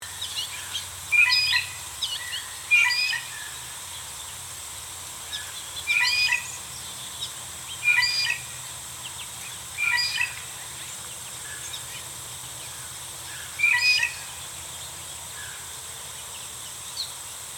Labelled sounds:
Blue Jay (Cyanocitta cristata)
- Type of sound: call
- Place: Tama (near Burlington), Des Moines, Iowa, United States
- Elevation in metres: 220
- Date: 2020-09-19 12:00